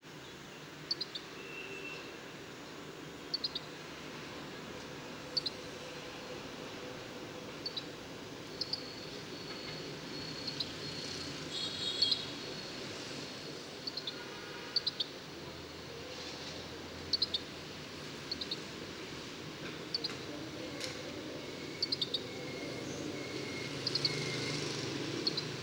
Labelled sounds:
Vietnamese Greenfinch (Chloris monguilloti)
- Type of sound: call
- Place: Central Da Lạt, Lam Dong, Vietnam
- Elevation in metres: 1500
- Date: 2013-01-05 10:36